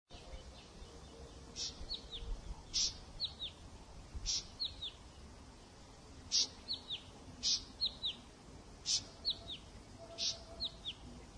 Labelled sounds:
Ashy Drongo (Dicrurus leucophaeus)
- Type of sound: call
- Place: Sattal Ashram, Nainital, Uttarakhand, India
- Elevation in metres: 1400
- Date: 2016-10-25 07:16